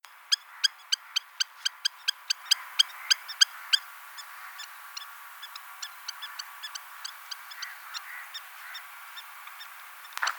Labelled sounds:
Spur-winged Lapwing (Vanellus spinosus)
- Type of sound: alarm call, call
- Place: Djibouti Region; Camp Lemonnier, 5.5 km SE Djibouti, Djibouti
- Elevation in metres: 0
- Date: 2014-05-14
- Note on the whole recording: defending nest Field Number: DJ2014 JRS 26